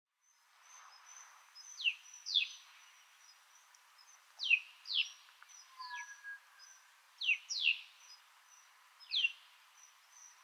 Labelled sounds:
White-browed Laughingthrush (Pterorhinus sannio)
- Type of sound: call
- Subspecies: comis
- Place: Heilongtan Park, Lijiang, Yunnan, China
- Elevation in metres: 2400
- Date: 2021-07-10 16:00